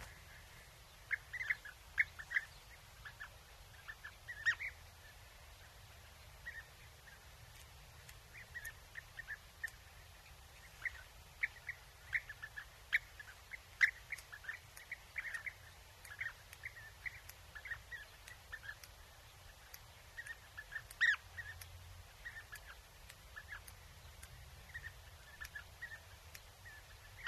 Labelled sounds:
European Bee-eater (Merops apiaster)